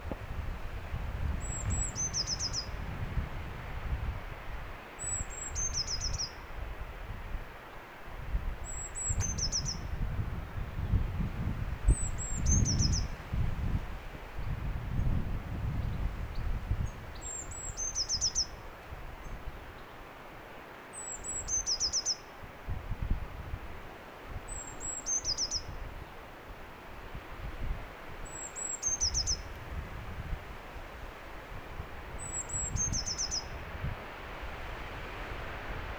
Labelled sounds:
Eurasian Blue Tit (Cyanistes caeruleus)
- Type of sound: call
- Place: Great Britain (near Wytham), Oxfordshire, England, United Kingdom
- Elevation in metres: 60
- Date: 2021-02-20 14:17
- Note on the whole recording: Comments: None. Recording modifications: No edits. Recorded using Olympus LS-P1. Habitat (inc. vegetation and level): Forest border at the river Thames. Behaviour: Bird calling while perched on a tree. Sex (with ID cues): None. Weather and other conditions: Very windy afternoon. Comments on other birds: None